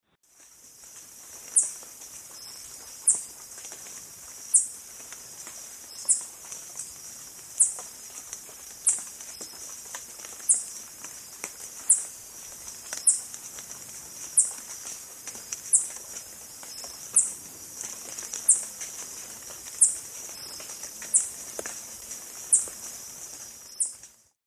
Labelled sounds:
Buff-tailed Coronet (Boissonneaua flavescens)
- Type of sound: song
- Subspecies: tinochlora
- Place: Carchi: Chilma, Ecuador
- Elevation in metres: 2270
- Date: 2002-03-03 11:45
- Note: Moore et al. 2013: Bird Sounds of Ecuador DVD Mislabeled on the DVD as White-tailed Hillstar (cut 8). Filtered version of XC275775